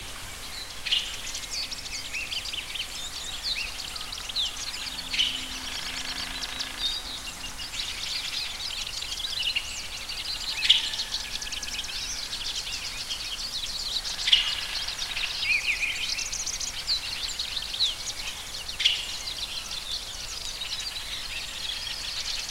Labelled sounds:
Black-headed Siskin (Spinus notatus)
- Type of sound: song
- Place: Durango Highway, Sinaloa, Mexico
- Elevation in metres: 1200
- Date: 2002-04-03 17:30
- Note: ID certainty 100%. (Archiv. tape 146 side A track 18 seq. A)